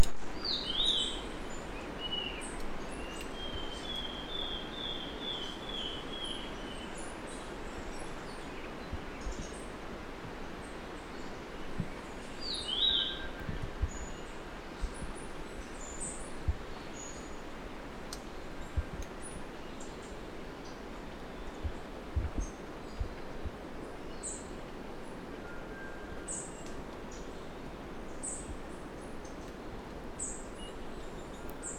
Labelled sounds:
Tepui Vireo (Vireo sclateri)
- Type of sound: song
- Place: Caracaraí, Roraima, Brazil
- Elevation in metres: 700
- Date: 2016-02-02 07:00